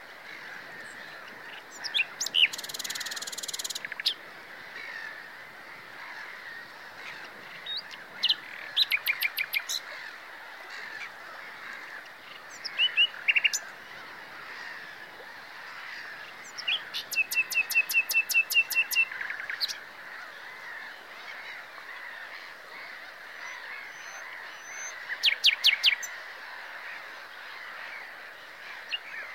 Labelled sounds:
Common Nightingale (Luscinia megarhynchos)
- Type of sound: song